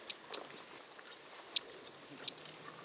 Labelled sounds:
Dusky Warbler (Phylloscopus fuscatus)
- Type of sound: call
- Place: Urdgol, Chandmani, Khovd, Mongolia
- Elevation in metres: 1700
- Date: 2022-08-30 09:00